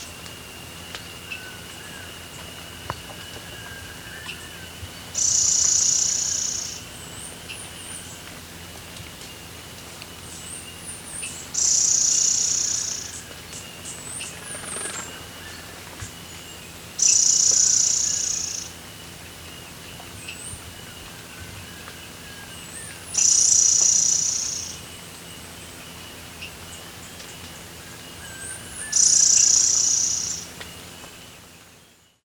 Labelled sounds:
White-sided Flowerpiercer (Diglossa albilatera)
- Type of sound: song